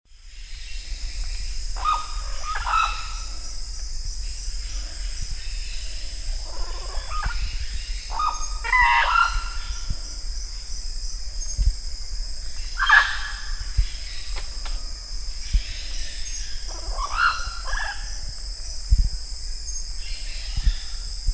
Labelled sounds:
Southern Mealy Amazon (Amazona farinosa)
- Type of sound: call?
- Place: ARCC, Madre de Dios, Peru
- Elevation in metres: 150
- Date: 2009-07-27 17:00
- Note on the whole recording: Perched; not seen well